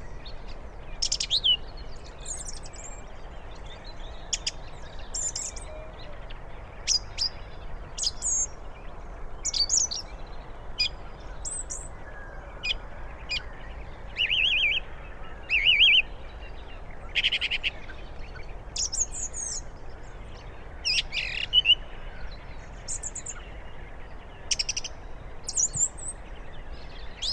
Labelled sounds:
Song Thrush (Turdus philomelos)
- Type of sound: song